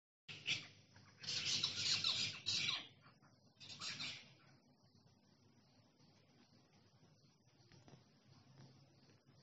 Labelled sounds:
Spotted Owlet (Athene brama)
- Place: Bengaluru, Bangalore Urban, Karnataka, India
- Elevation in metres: 900
- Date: 2020-09-27 22:00